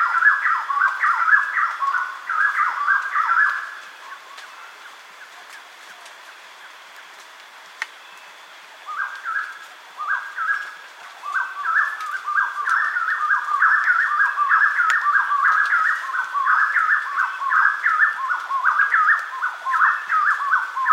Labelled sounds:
Chestnut Wood Quail (Odontophorus hyperythrus)
- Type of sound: song